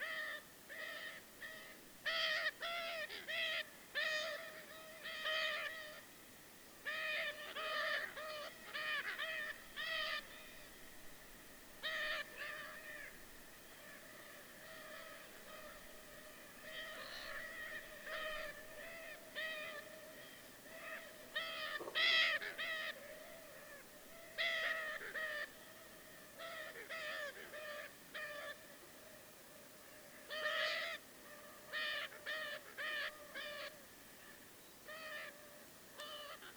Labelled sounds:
Lear's Macaw (Anodorhynchus leari)
- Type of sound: call